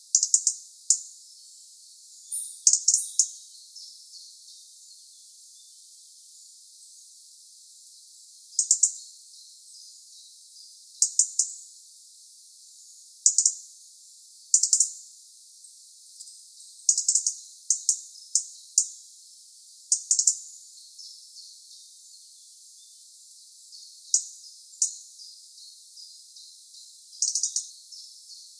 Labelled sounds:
European Robin (Erithacus rubecula)
- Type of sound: alarm call